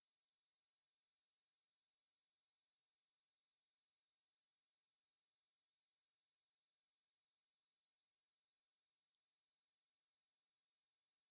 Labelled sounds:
Blue-and-black Tanager (Tangara vassorii)
- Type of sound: call